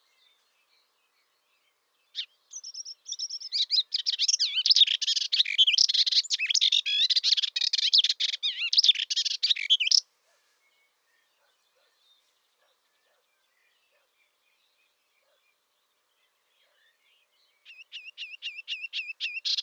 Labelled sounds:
Melodious Warbler (Hippolais polyglotta)
- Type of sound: song